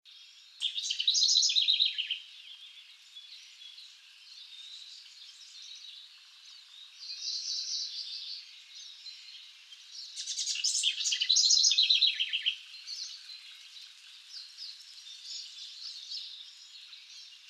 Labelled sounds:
House Wren (Troglodytes aedon)
- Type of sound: song
- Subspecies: parkmanii
- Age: adult
- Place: Lower Penstemon CG, South Hills, Idaho, United States
- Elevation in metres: 2000
- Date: 2018-06-13 05:04